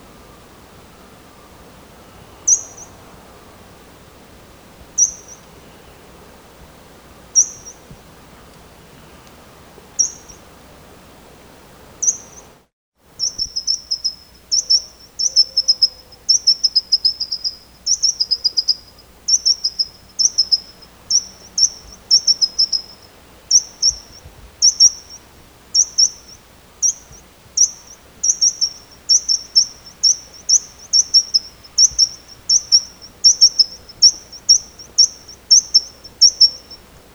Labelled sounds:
Chestnut-headed Tesia (Cettia castaneocoronata)
- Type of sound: call